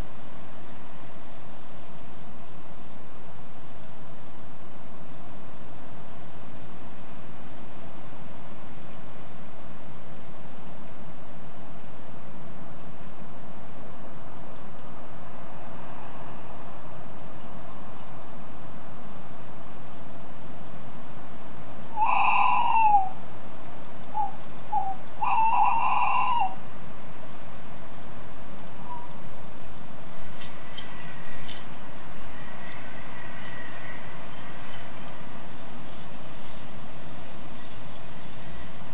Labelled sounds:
Tawny Owl (Strix aluco)